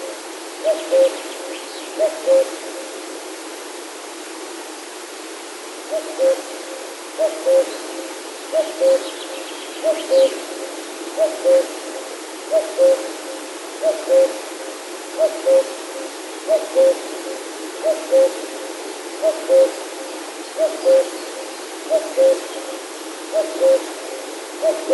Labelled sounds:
Common Cuckoo (Cuculus canorus)
- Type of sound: song